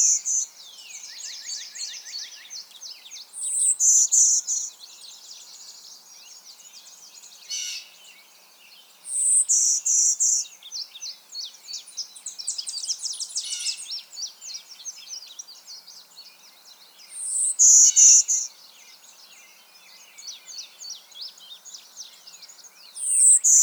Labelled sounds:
Golden-winged Warbler (Vermivora chrysoptera)
- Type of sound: song